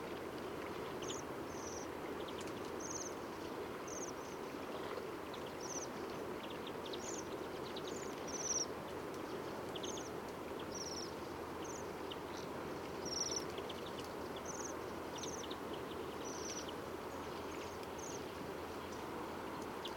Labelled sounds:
Bohemian Waxwing (Bombycilla garrulus)
- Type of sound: call